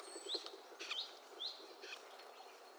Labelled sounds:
Common Snipe (Gallinago gallinago)
- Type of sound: call, flight call
- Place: Parking - National Nature Reserve Beauguillot (near Sainte-Marie-du-Mont), Manche, Normandy, France
- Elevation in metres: 0
- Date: 2024-03-06 09:35